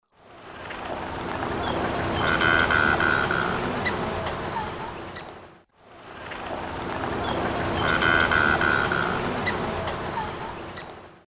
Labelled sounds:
Anhinga (Anhinga anhinga)
- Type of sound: call
- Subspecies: anhinga
- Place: Manabí: La Segua marsh (Chone lakes), Ecuador
- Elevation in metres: 20
- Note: Moore et al. 2013: Bird Sounds of Ecuador DVD Looped once